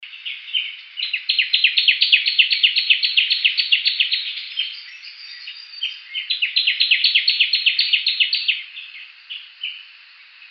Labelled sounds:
Common Newtonia (Newtonia brunneicauda)
- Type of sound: song
- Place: Masoala National Park, Madagascar
- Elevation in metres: 20
- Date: 2012-10-28